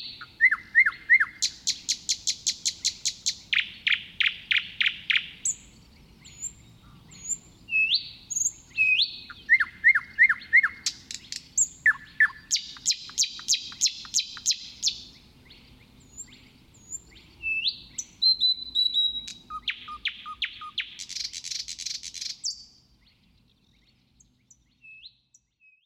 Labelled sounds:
Thrush Nightingale (Luscinia luscinia)
- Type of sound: song